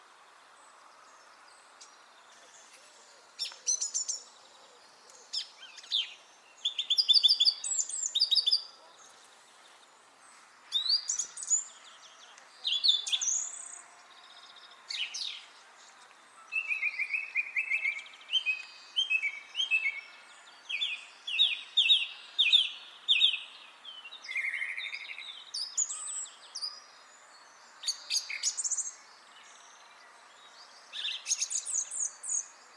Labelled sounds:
Song Thrush (Turdus philomelos)
- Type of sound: call, song
- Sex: male
- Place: Parque Da Ponte (near Braga), Braga, Braga, Portugal
- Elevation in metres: 170
- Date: 2022-05-12 11:15